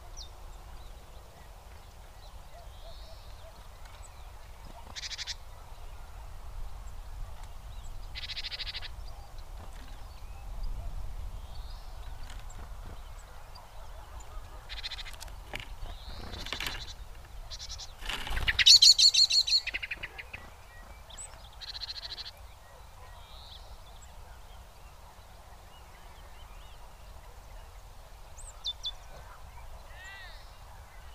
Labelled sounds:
Great Tit (Parus major)
- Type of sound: call